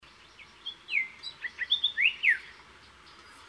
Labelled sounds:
Olivaceous Saltator (Saltator olivascens)
- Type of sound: song
- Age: adult
- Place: Fusagasugá, Cundinamarca, Barrio Manila, Colombia
- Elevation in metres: 1699
- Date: 2019-11-20 08:32